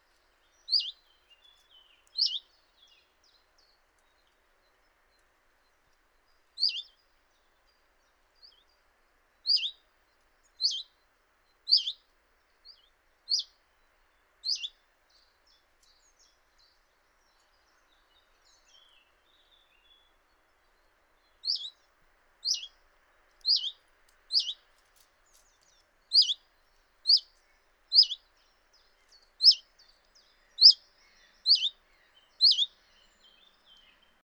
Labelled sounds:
Common Chiffchaff (Phylloscopus collybita)
- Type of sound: call